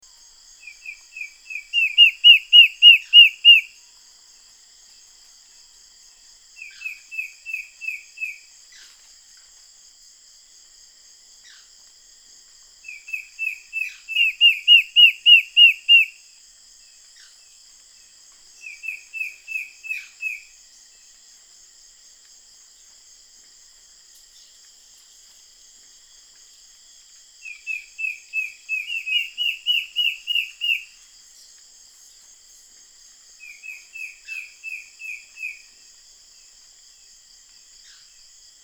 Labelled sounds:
Black-headed Antbird (Percnostola rufifrons)
- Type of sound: song
- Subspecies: minor
- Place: Mitu, Vaupes, Colombia
- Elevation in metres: 190
- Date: 2011-06-08 10:40
- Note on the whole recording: song from a pair of birds; the focus bird in this cut is the female